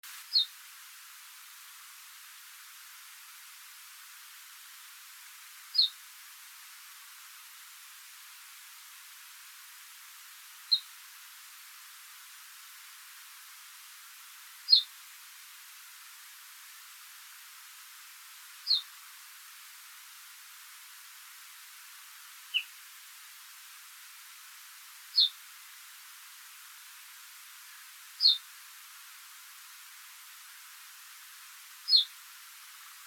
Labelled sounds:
Eurasian Tree Sparrow (Passer montanus)
- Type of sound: call
- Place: Augsburg, Siebenbrunn, wagu.wis, Germany
- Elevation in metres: 500
- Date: 2017-04-22 09:00